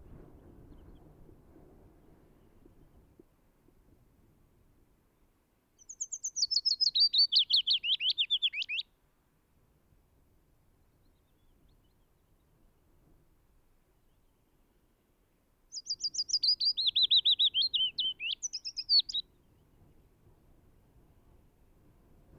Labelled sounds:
Willow Warbler (Phylloscopus trochilus)
- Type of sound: song